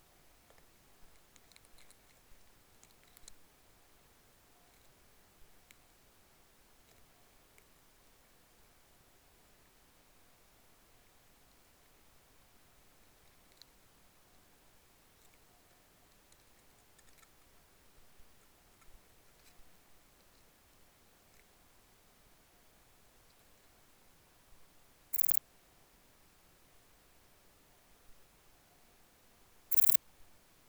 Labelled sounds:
Graceful Bush-cricket (Pachytrachis gracilis)
- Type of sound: ? calling song